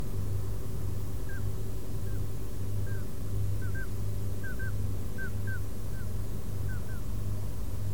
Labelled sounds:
Common Scoter (Melanitta nigra)
- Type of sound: flight call, nocturnal flight call
- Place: Great Britain (near Hunmanby), North Yorkshire, England, United Kingdom
- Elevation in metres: 60
- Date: 2021-03-24 21:19